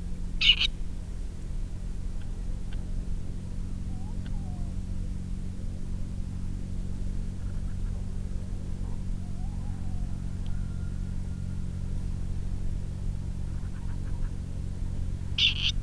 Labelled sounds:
Grey Partridge (Perdix perdix)